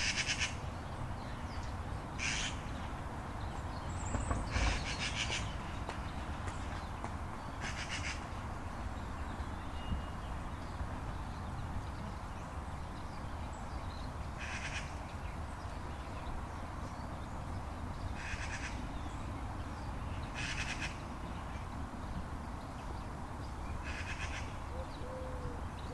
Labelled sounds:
Eurasian Magpie (Pica pica)
- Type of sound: call